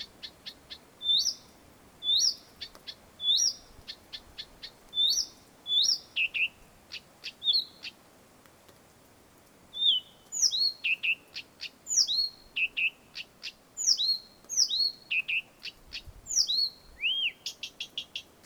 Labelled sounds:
Blyth's Reed Warbler (Acrocephalus dumetorum)
- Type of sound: song